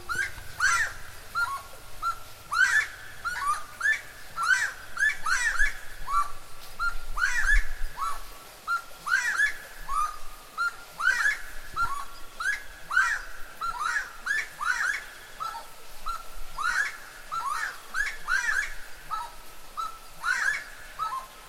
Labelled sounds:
Slaty-breasted Wood Rail (Aramides saracura)
- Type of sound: song in duet
- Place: Rio Bonito de Baixo - Nova Friburgo - RJ, Brazil
- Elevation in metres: 850
- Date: 2015-08-29 18:30